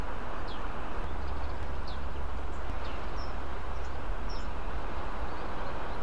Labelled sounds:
Lapland Longspur (Calcarius lapponicus)
- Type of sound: flight call
- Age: adult
- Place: Carolles, Manche, Normandie, France
- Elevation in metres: 70
- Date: 2022-09-30 08:00